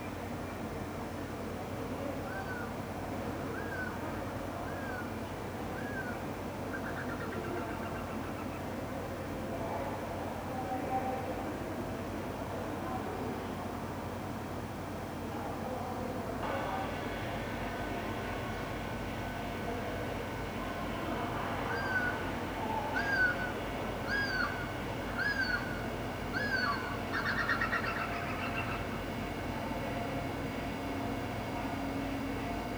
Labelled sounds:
Great Spotted Cuckoo (Clamator glandarius)
- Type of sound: nocturnal flight call
- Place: Plaça Vila VNG - Catalunya, Spain
- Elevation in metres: 20
- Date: 2023-04-30 05:30